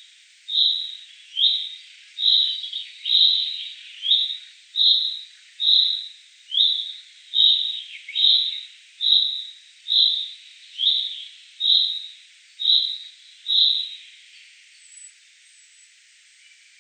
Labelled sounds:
Common Chaffinch (Fringilla coelebs)